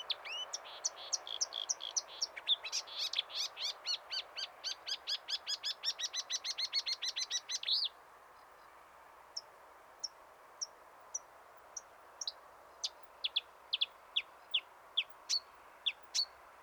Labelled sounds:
Marsh Warbler (Acrocephalus palustris)
- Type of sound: song